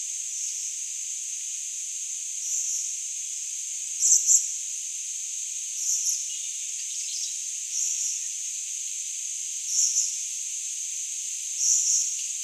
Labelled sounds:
Vernal Hanging Parrot (Loriculus vernalis)
- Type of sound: flight call
- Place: Chidiya Tapu, half way along road, South Andaman, India
- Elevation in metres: 110
- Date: 2022-03-13 12:05